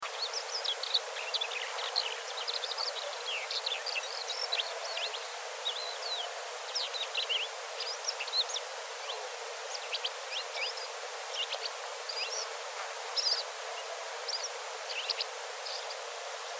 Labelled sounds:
Eurasian Skylark (Alauda arvensis)
- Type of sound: song
- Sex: male
- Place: Khongoryn Sand Dunes, Mongolia
- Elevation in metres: 1400
- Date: 2013-05-13 16:20
- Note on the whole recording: Singing from the top of a small, stunted Saxaul tree in the sand dunes